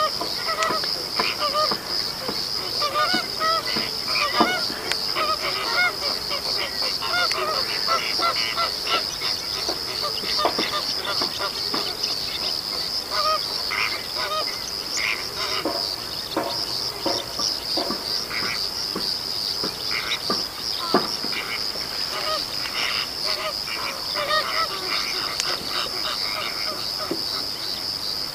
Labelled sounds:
Greater Flamingo (Phoenicopterus roseus)
- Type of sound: alarm call